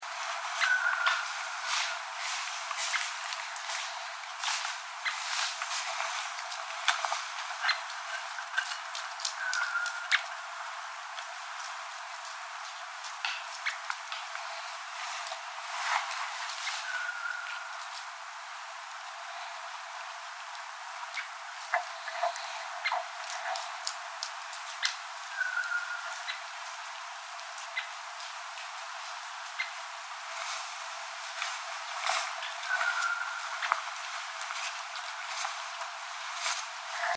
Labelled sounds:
Great Spotted Woodpecker (Dendrocopos major)
- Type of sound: call
- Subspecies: mandarinus
- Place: Longtangshan, Lin'an, Hangzhou Shi, Zhejiang Sheng, China
- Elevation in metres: 900
- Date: 2011-03-02 09:00